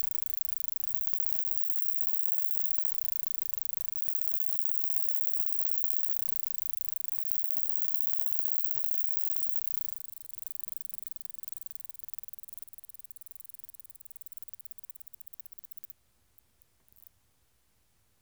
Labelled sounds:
Eurasian meadow katydid (Conocephalus dorsalis)
- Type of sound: calling song